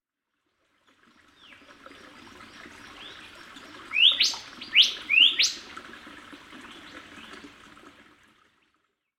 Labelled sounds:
Australian Golden Whistler (Pachycephala pectoralis)
- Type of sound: song
- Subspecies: youngi
- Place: Barren Grounds, New South Wales, Australia
- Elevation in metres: 600
- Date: 2012-09-12 08:30
- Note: Noise from stream in the background